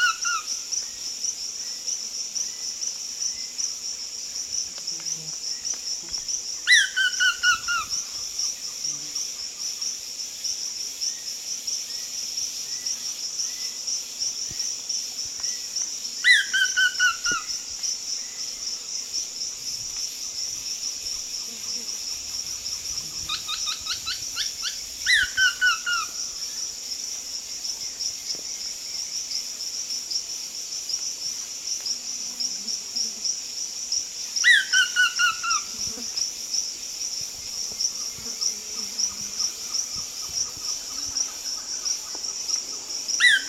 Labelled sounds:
Rufous Twistwing (Cnipodectes superrufus)